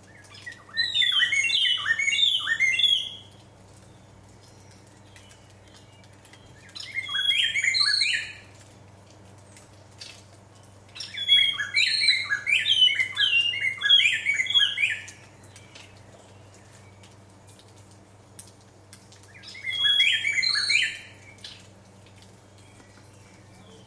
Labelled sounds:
White-browed Robin-Chat (Cossypha heuglini)